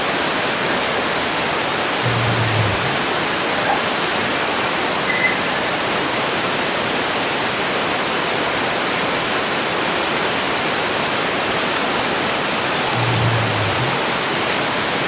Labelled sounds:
Greater Rhea (Rhea americana)
- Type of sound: song
- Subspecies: americana
- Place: Santa Rita do Novo Destino, Goiás, Chácara Jayrson, Brazil
- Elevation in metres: 500
- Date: 2019-06-14 6:59
- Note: Gravação feita em borda de cerrado com pasto